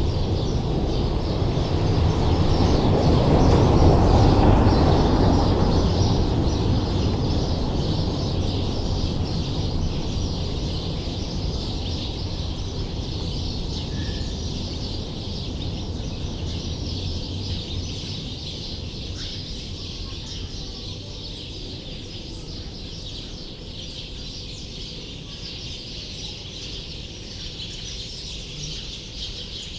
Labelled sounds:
House Sparrow (Passer domesticus)
- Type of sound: song